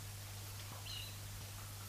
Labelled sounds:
Sandwich Tern (Thalasseus sandvicensis)
- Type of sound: nocturnal flight call
- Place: Pléhédel, Côtes-d'Armor, Bretagne, France
- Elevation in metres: 90
- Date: 2020-09-14 00:30